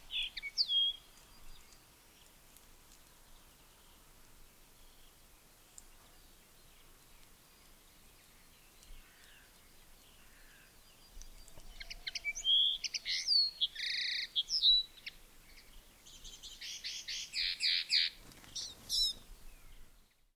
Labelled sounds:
Common Linnet (Linaria cannabina)
- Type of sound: song